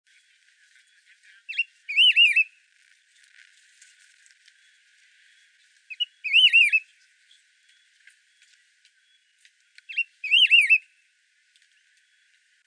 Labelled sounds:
White-whiskered Laughingthrush (Trochalopteron morrisonianum)
- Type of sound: song
- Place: Mt. Hehuan Service Station, Taroko National Park, Taiwan
- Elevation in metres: 3000
- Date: 2018-04-05 09:00